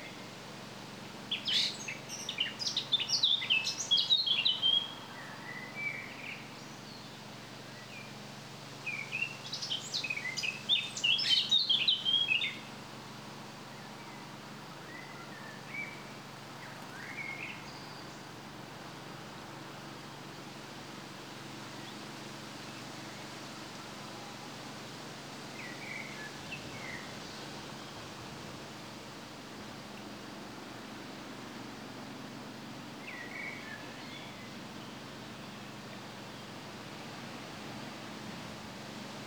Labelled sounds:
Eurasian Blackcap (Sylvia atricapilla)
- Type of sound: song